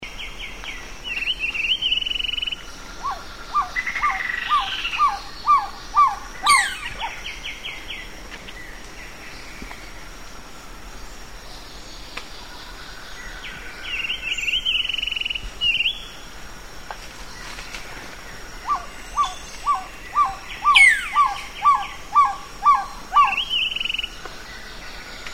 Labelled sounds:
Ashy-headed Greenlet (Hylophilus pectoralis)
- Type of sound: song
- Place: Andrew's Camp, Noel Kempff Mercado NP, Santa Cruz, Bolivia
- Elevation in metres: 200
- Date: 1994-03-06 7:30